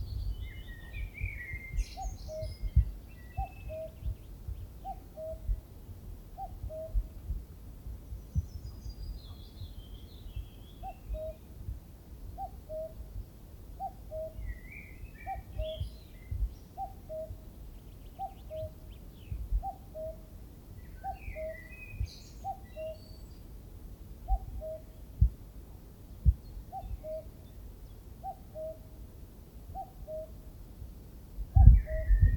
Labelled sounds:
Common Cuckoo (Cuculus canorus)
- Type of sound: song
- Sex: male
- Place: Wadden Sea National Park (near Rømø), Tønder Municipality, Region of Southern Denmark, Denmark
- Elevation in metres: 0
- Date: 2021-07-10 20:00